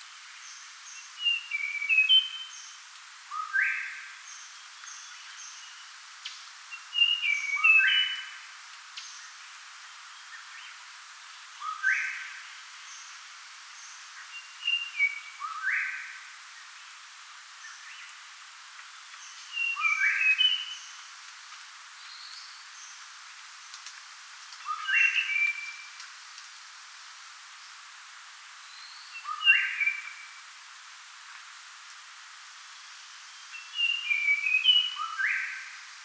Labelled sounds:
Fülleborn's Boubou (Laniarius fuelleborni)
- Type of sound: call